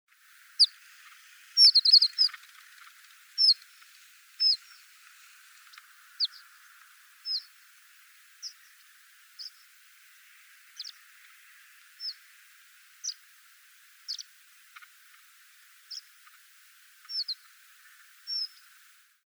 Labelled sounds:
Horned Lark (Eremophila alpestris)
- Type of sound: call
- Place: Revelstoke, Columbia-Shuswap, British Columbia, Canada
- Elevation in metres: 440
- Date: 2017-09-18 10:00
- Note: All my recordings of this species at this date/location are the same bird